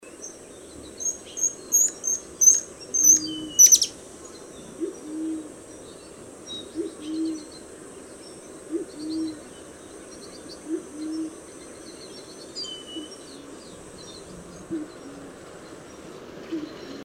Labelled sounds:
Blue-throated Mountaingem (Lampornis clemenciae)
- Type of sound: call
- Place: Portal, Arizona, United States
- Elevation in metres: 1400
- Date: 2015-06-13 12:51